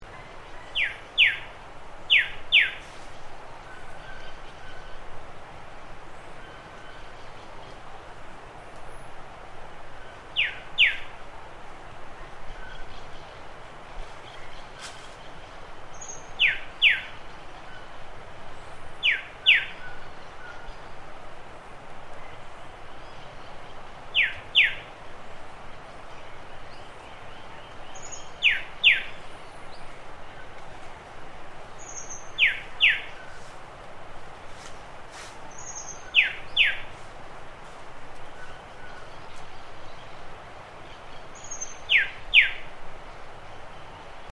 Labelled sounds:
Buff-breasted Wren (Cantorchilus leucotis)
- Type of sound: call
- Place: Cristalino Jungle Lodge, MT, Brazil
- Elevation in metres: 260
- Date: 2011-10-08 08:26
- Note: Likely same bird as in XC130321. Close but obscured bird, vocalizing naturally off the trail in heavy brush at the Ilha research station and dormitory, near the Cristalino/Teles Pires river junction